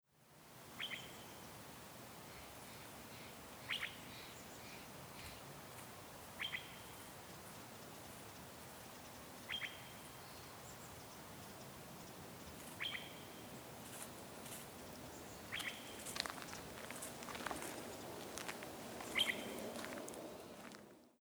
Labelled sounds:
California Thrasher (Toxostoma redivivum)
- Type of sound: call
- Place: Tilden Regional Park (near Orinda), Contra Costa County, California, United States
- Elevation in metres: 550
- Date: 2021-10-18 13:30
- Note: Calling from within dense scrub habitat